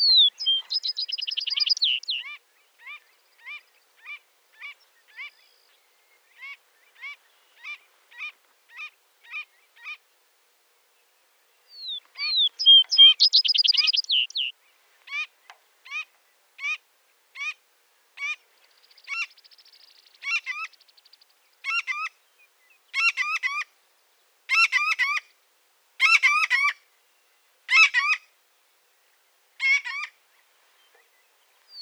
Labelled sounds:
Vesper Sparrow (Pooecetes gramineus)
- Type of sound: song